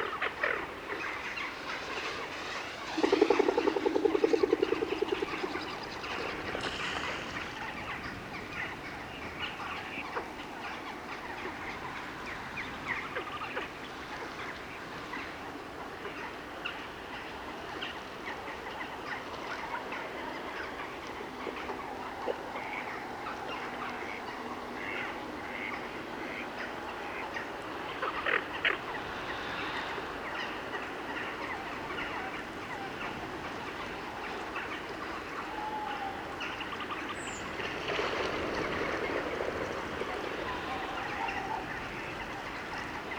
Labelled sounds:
Tufted Duck (Aythya fuligula)